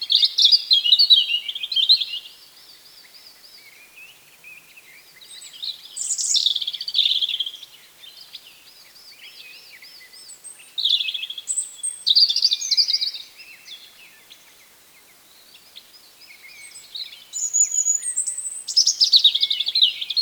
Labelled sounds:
European Robin (Erithacus rubecula)
- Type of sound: song